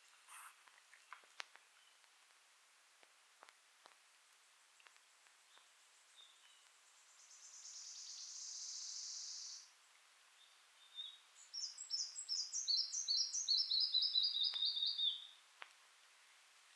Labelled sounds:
Red-breasted Flycatcher (Ficedula parva)
- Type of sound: song